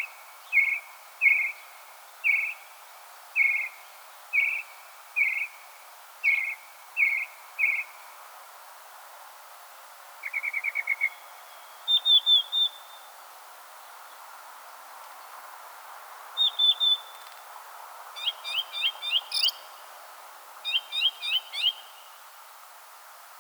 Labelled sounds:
Northern Mockingbird (Mimus polyglottos)
- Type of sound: song